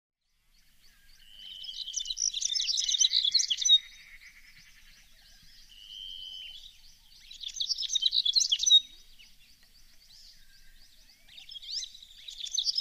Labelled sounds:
Brown-rumped Bunting (Emberiza affinis)
- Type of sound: song
- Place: Mole National Park, Ghana
- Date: 2022-03-18 08:00